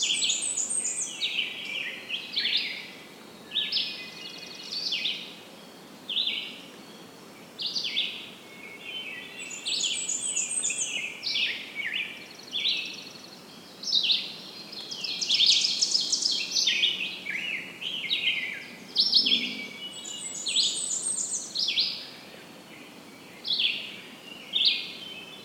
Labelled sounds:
Rose-breasted Grosbeak (Pheucticus ludovicianus)
- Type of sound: song